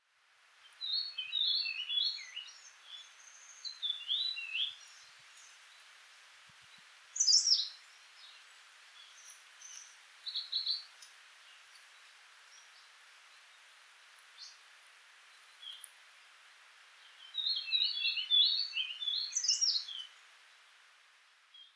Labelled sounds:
Yunnan Fulvetta (Alcippe fratercula)
- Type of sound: song
- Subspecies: fratercula
- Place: Phou Sam Soum (east), Xiangkhouang, Laos
- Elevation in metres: 1500
- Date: 2021-01-20 11:00
- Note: Degraded forest, c. 1800m. Originally uploaded as mystery; ID suggested by Jelle Scharringa, see forum